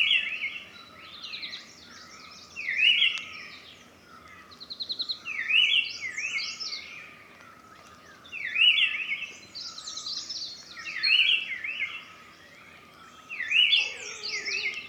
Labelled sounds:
Chestnut-crowned Laughingthrush (Trochalopteron erythrocephalum)
- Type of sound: song